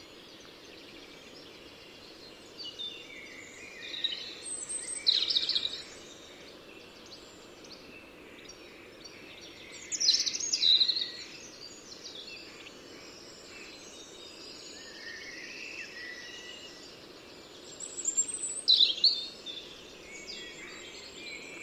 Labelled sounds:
European Robin (Erithacus rubecula)
- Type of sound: song